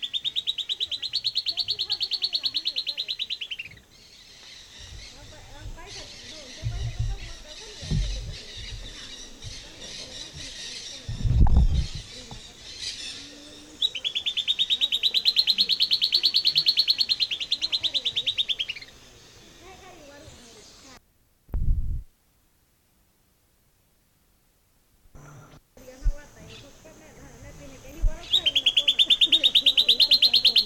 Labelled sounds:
Silvered Antbird (Sclateria naevia)